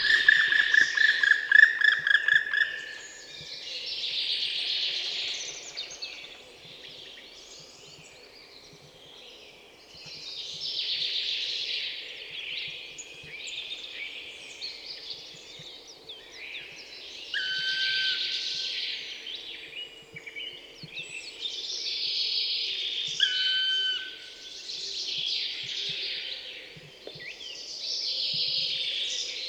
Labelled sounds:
Black Woodpecker (Dryocopus martius)
- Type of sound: alarm call, call, drumming
- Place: Nanchez, Jura, Bourgogne-Franche-Comté, France
- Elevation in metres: 1000
- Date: 2021-03-25 07:30